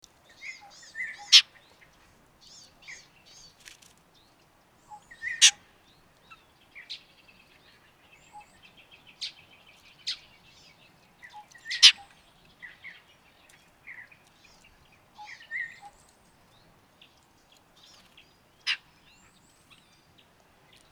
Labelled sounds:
Juba Weaver (Ploceus dichrocephalus)
- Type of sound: call
- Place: Dawa River, Ethiopia
- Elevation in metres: 750
- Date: 2015-01-05 07:45
- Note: calls from a male bird moving high through tall thornscrub adjacent to a large river